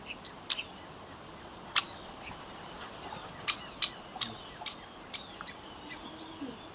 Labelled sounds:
Red-necked Phalarope (Phalaropus lobatus)
- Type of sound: flight call
- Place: Flatey Island, Iceland
- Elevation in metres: 0
- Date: 2018-07-17 12:00